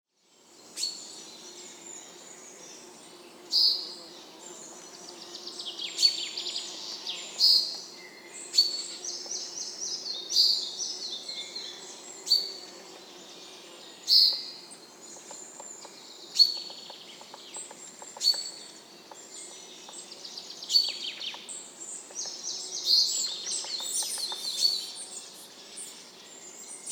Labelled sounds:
Common Chaffinch (Fringilla coelebs)
- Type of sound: call, rai call
- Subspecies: transcaspia
- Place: Naharkhoran, Gorgan, Golestan Province, Iran
- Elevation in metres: 750
- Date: 2022-04-27 10:00